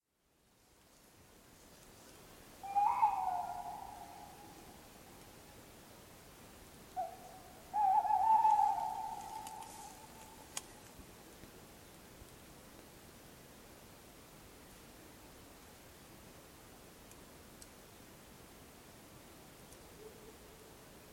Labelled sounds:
Tawny Owl (Strix aluco)
- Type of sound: song
- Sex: male
- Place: Gmina Twardogóra, Oleśnica County, Lower Silesian Voivodeship, Poland
- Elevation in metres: 220
- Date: 2014-04-13 21:30
- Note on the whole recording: Typical song Habitat: pine forest